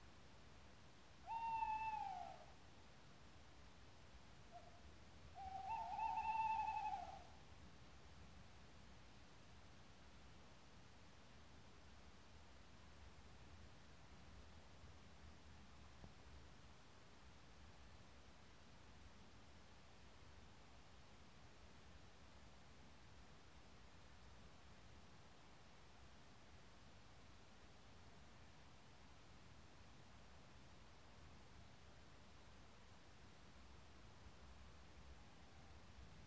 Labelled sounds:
Tawny Owl (Strix aluco)
- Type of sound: song